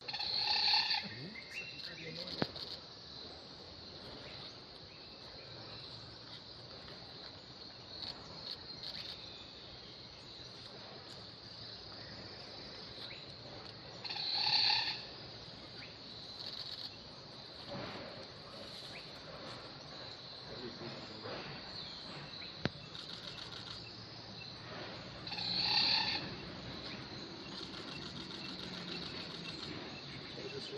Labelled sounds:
African Broadbill (Smithornis capensis)
- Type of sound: call
- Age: adult
- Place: Amani nature reserve, East Usambara, Tanga, Tanzania
- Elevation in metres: 900
- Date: 2022-11-16 8:44